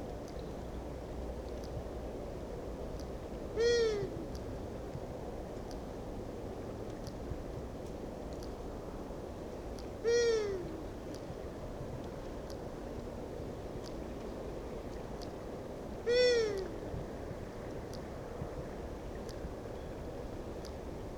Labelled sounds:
Long-eared Owl (Asio otus)
- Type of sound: song